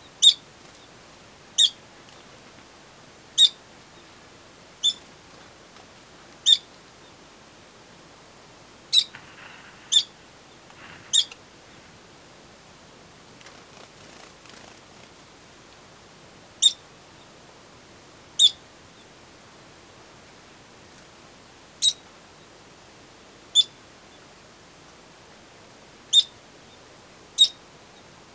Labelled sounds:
Orange-banded Flycatcher (Nephelomyias lintoni)
- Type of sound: call